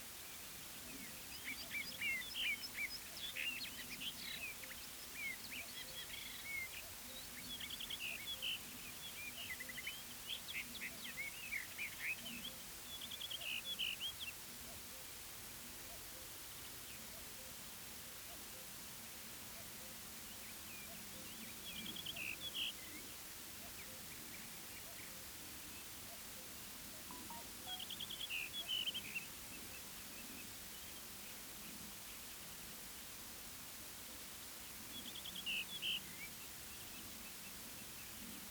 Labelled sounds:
Common Rock Thrush (Monticola saxatilis)
- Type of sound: song, subsong
- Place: Arrondissement de Carpentras (near Bédoin), Vaucluse, Provence-Alpes-Côte d'Azur, France
- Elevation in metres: 1800
- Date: 2022-05-11 07:30